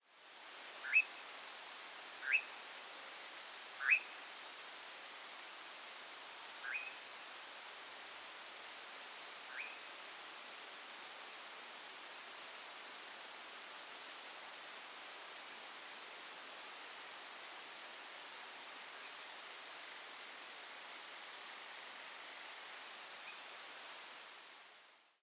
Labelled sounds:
European Nightjar (Caprimulgus europaeus)
- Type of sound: call, flight call, nocturnal flight call, song
- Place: Saint-denis, Valle d'Aosta, Valle d'Aosta, Italy
- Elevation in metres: 1100
- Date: 2021-05-31 23:30
- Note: at 0:19 Nightjar's song starts